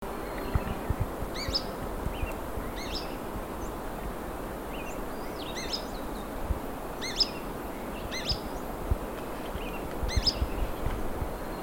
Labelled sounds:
Golden-crowned Flycatcher (Myiodynastes chrysocephalus)
- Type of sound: call
- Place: Cerros del Sira, Peru
- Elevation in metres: 1950
- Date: 2010-08-10 07:05